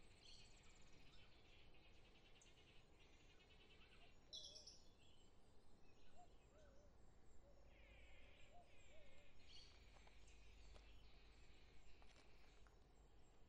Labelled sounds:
Yungas Manakin (Chiroxiphia boliviana)
- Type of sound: call